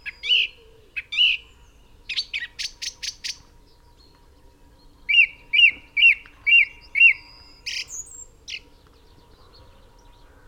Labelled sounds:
Song Thrush (Turdus philomelos)
- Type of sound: song